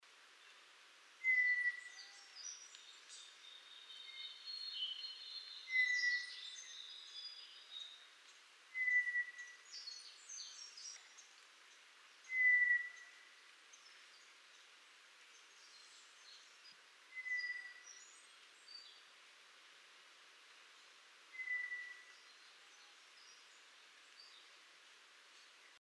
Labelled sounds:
Blue-crowned Chlorophonia (Chlorophonia occipitalis)
- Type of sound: call
- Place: Campamento El Triunfo, Chiapas, Mexico
- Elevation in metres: 1900
- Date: 2015-03-24 11:14